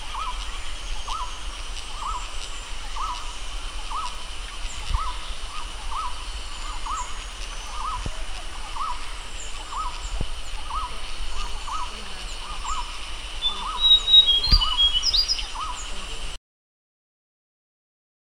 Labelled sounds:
Lesser Shortwing (Brachypteryx leucophris)